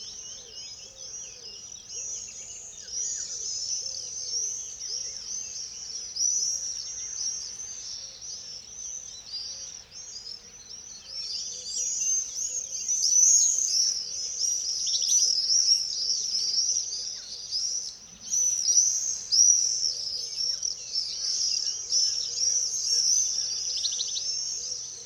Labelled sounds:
Common Swift (Apus apus)
- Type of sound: flight call